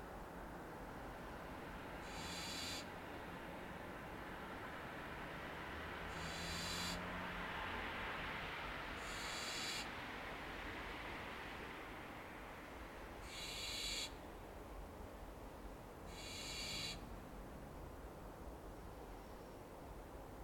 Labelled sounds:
Western Barn Owl (Tyto alba)